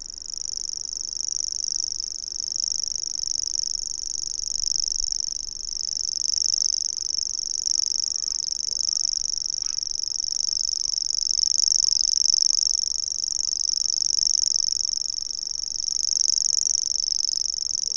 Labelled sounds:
Common Grasshopper Warbler (Locustella naevia)
- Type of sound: song